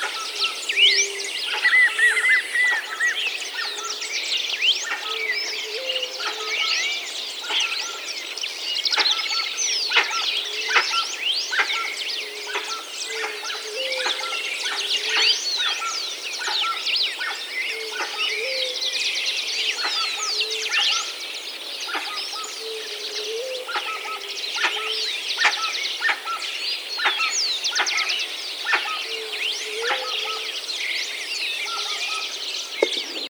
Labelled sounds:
Yungas Guan (Penelope bridgesi)
- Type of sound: call